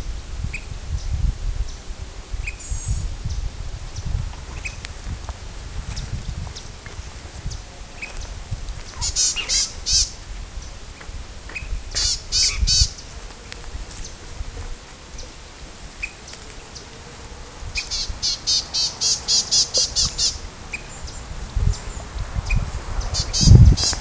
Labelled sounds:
Ash-throated Flycatcher (Myiarchus cinerascens)
- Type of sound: call